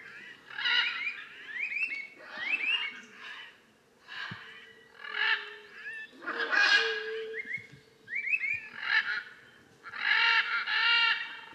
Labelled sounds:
Military Macaw (Ara militaris)
- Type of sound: call